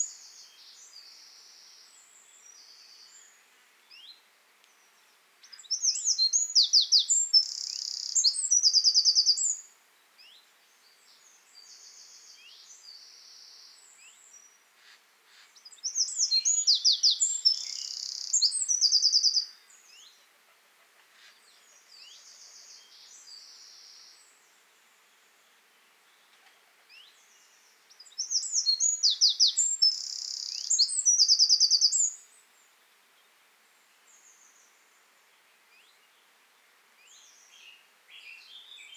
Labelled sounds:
Eurasian Wren (Troglodytes troglodytes)